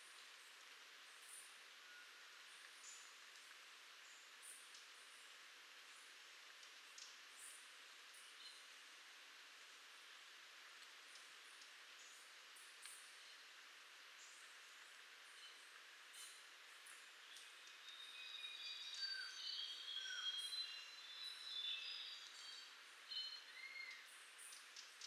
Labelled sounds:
Brown-backed Solitaire (Myadestes occidentalis)
- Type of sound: song